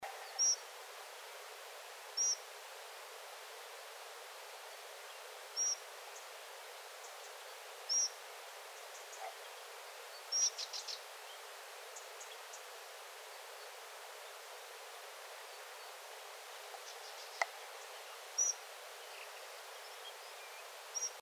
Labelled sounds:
Dunnock (Prunella modularis)
- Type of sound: call
- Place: Ervedal, Avis, Portalegre, Portugal
- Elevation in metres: 200
- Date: 2019-02-13 16:30